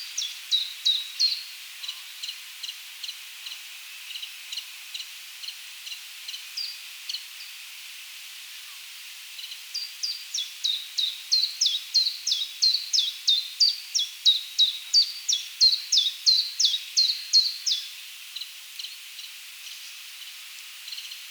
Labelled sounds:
Common Chiffchaff (Phylloscopus collybita)
- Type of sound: song